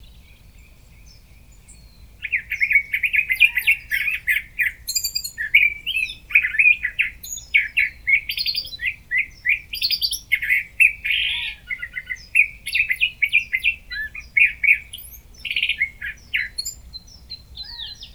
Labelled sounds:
Curve-billed Thrasher (Toxostoma curvirostre)
- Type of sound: song
- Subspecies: palmeri
- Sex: male
- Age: adult
- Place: Finisterra, Pima County, Arizona, United States
- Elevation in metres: 950
- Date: 2024-04-03 08:00
- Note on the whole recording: Singing from atop a Saguaro cactus. CBTHs were singing a lot six weeks ago, then quieted down. That they're singing again make me wonder if this is for a second brood already? Recording trimmed and normalized